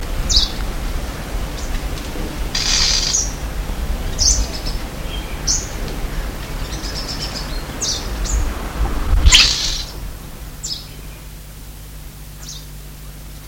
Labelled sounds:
Yellow-throated Bulbul (Pycnonotus xantholaemus)
- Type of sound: call
- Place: Andhra Pradesh, India
- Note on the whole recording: Previously published on AVoCet as AV5575. Certainty: 100%. ID determined by: not specifically indicated; recordist normally sees birds recorded and indicates if any question. GPS: rough estimate from Google Earth. Recorded November 1996